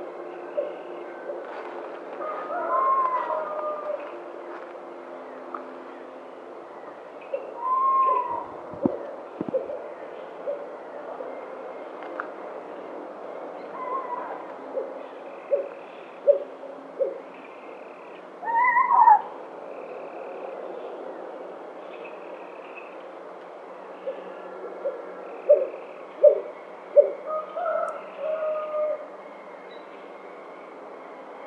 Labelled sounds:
Mottled Owl (Strix virgata)